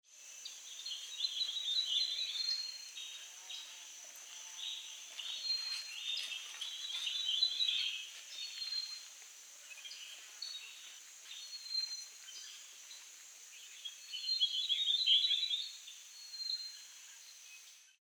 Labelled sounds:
Red-bellied Paradise Flycatcher (Terpsiphone rufiventer)
- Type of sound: song
- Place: Kirimia, Semuliki National Park, Bundibugyo, Western Region, Uganda
- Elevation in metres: 700
- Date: 2015-03-07 08:07
- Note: Presumably same individual as in XC269874. Habitat: secondary evergreen forest, primary evergreen forest